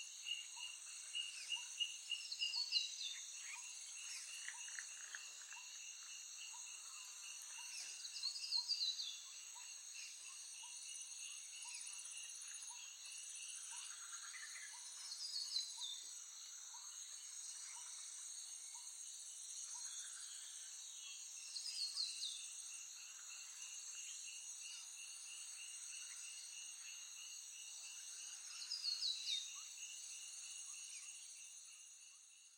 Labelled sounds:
Green Crombec (Sylvietta virens)
- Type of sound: song